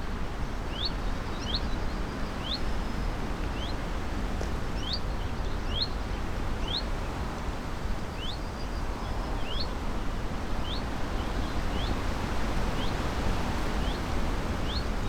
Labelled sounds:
Common Chiffchaff (Phylloscopus collybita)